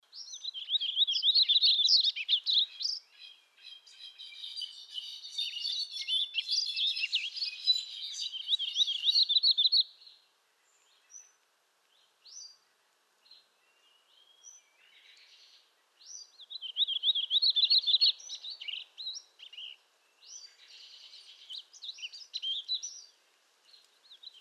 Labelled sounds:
Brown-backed Solitaire (Myadestes occidentalis)
- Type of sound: song
- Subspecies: occidentalis
- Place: Mesa El Campanero, Yécora, Sonora, Mexico
- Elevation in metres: 2000
- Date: 2018-05-16 06:03